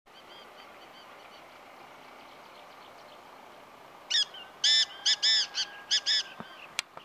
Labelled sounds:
Black Francolin (Francolinus francolinus)
- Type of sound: call
- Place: NW of Sirwan, Iraq
- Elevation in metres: 480
- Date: 2017-04-07 06:30